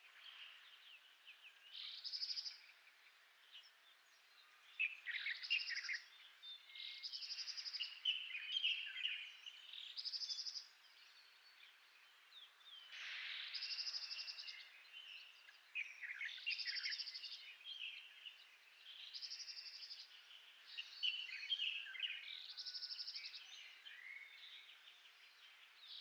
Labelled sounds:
Vinous-throated Parrotbill (Sinosuthora webbiana)
- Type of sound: call